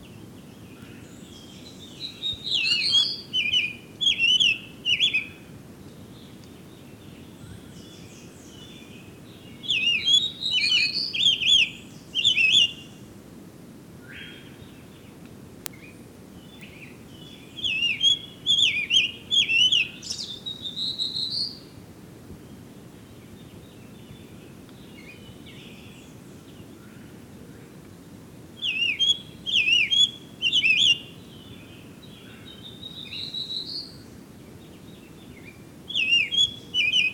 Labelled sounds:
Plumbeous-backed Thrush (Turdus reevei)
- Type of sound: song